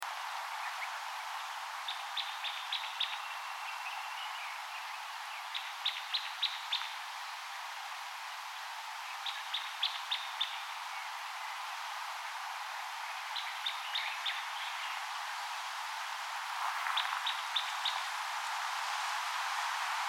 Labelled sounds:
Grey-backed Camaroptera (Camaroptera brevicaudata)
- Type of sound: call, song
- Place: Gwassi Hills, Kenya
- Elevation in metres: 2150
- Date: 2015-10-29 10:30